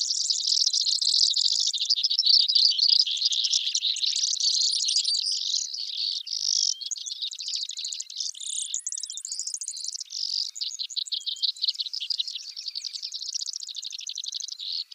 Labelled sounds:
Brewer's Sparrow (Spizella breweri)